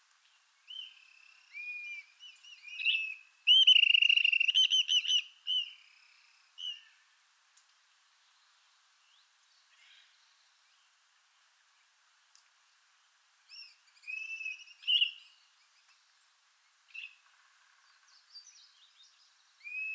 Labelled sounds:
Dusky-capped Flycatcher (Myiarchus tuberculifer)